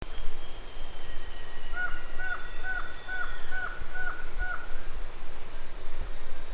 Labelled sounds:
White-shouldered Antshrike (Thamnophilus aethiops)
- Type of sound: song
- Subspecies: kapouni
- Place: Ramal Seringal Cachoeira, Xapuri, Acre, Brazil
- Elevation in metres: 260
- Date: 2013-06-24 07:30